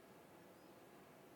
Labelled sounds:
Common Sandpiper (Actitis hypoleucos)
- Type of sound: nocturnal flight call
- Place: Pó, Bombarral, Leiria, Portugal
- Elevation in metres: 40
- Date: 2020-08-24 04:30
- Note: Resembles Common Sandpiper. (Confirmed by Magnus)